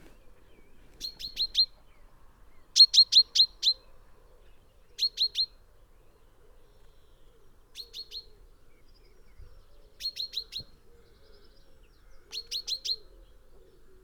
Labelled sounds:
Common Chaffinch (Fringilla coelebs)
- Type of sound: call
- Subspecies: coelebs
- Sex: male
- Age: adult
- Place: Ryedale District, (near Helperthorpe), North Yorkshire, England, United Kingdom
- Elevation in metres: 80
- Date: 2021-03-06 07:05